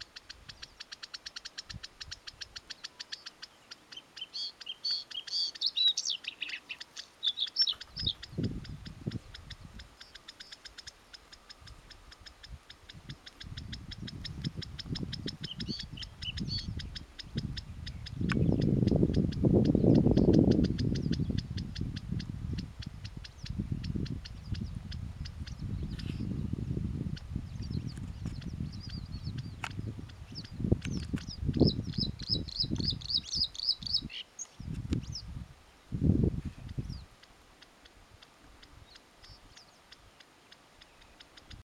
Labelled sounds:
Bluethroat (Luscinia svecica)